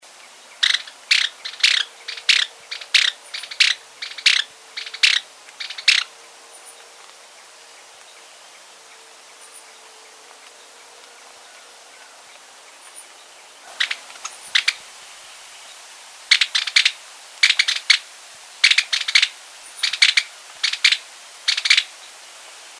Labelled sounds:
Lulu's Tody-Flycatcher (Poecilotriccus luluae)
- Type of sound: song
- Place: ACP Abra Patricia-Alto Nieva, San Martín, Peru
- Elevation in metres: 2300
- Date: 2003-09-04 06:20
- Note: From pair